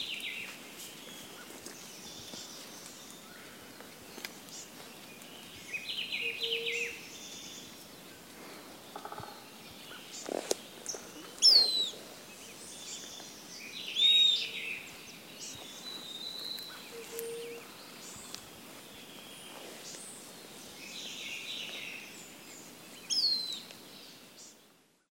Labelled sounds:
Southern Beardless Tyrannulet (Camptostoma obsoletum)
- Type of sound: song